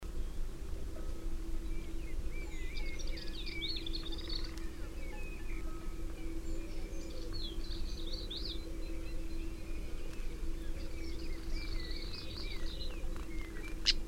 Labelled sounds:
Marmora's Warbler (Curruca sarda)
- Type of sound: call, song
- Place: Montegrosso, Haute-Corse, Corse, France
- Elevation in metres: 220
- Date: 2015-06-01 20:30